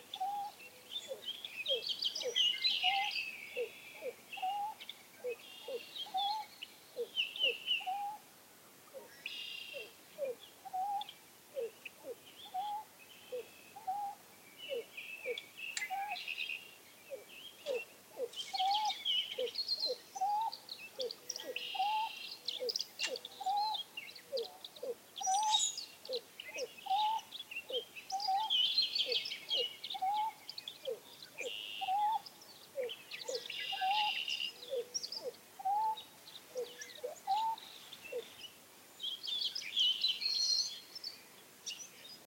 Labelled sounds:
Pied-billed Grebe (Podilymbus podiceps)
- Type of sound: song